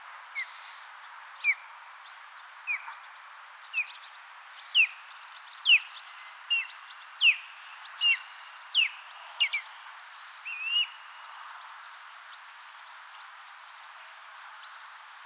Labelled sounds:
Western Osprey (Pandion haliaetus)
- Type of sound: call
- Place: Smith Bybee Wetlands, North Portland, Multnomah County, Oregon, United States
- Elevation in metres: 0
- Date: 2021-08-20 10:17